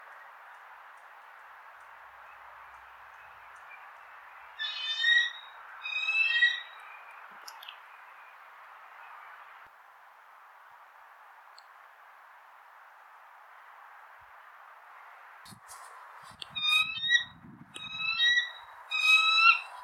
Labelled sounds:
Bald Eagle (Haliaeetus leucocephalus)
- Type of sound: call
- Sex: female, male
- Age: adult
- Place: Swan Lake, Victoria, Vancouver Island, BC, Canada
- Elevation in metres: 10
- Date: 2022-01-07 15:00
- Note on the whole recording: Calls from a pair perched at top of tall trees on southern side of Swan Lake Nature Sanctuary. Pair were previously hunting over eastern end of lake, attempting to catch a Pied-billed Grebe when it surfaced. After ten minutes of coordinated circling low over lake and diving to catch the Grebe, the Grebe dived each time to successfully elude capture. Not catching the Grebe, the pair flew to nearby trees, perched and called as heard in this recording. Recorded on an partially cloudy afternoon, temperatures about 3 C, with 6 centimeters of snow and a partially frozen lake